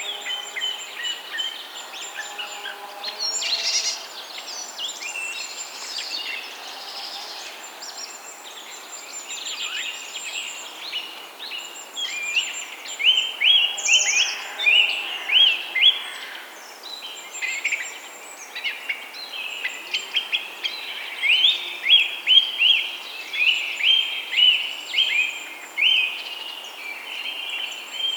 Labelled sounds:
Eurasian Blue Tit (Cyanistes caeruleus)
- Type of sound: call